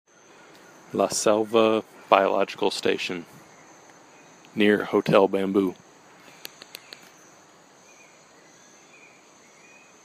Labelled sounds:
Bright-rumped Attila (Attila spadiceus)
- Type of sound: call, song
- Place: La Selva biological station, Heredia, Costa Rica
- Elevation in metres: 40
- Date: 2016-03-29 11:00
- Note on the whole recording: Any help would be appreciated